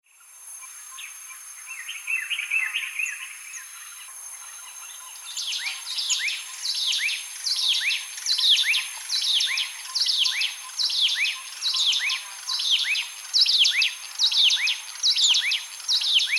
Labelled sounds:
Chubb's Cisticola (Cisticola chubbi)
- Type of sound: call, duet, song
- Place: Ruhija, Bwindi Impenetrable Forest, Kisoro, Western Region, Uganda
- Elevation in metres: 2400
- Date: 2015-02-26 14:47